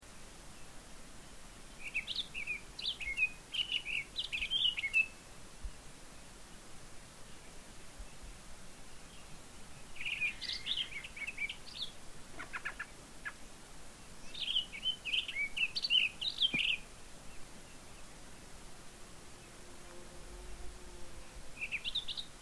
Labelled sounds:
Townsend's Solitaire (Myadestes townsendi)
- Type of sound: song
- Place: FR 176, Saguache County, Colorado, United States
- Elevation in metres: 2900
- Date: 2016-10-26 09:59
- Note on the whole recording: Intricate song with some fast high trills. In a small aspen by a tiny half-frozen creek. Open grassy hillsides in a canyon. Morning clear and crisp. Recording made with Sennheiser MKE 600 mic attached to iPhone